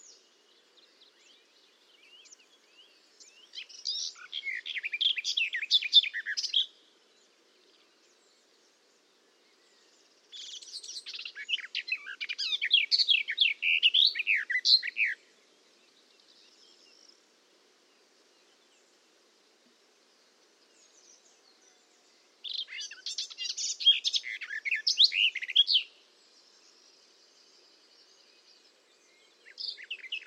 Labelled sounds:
Garden Warbler (Sylvia borin)
- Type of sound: song